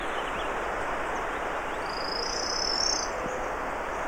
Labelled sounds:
Slender-billed Inezia (Inezia tenuirostris)
- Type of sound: song
- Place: El Cerrito area, Falcon 0 -, Venezuela
- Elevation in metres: 50
- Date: 1996-11-03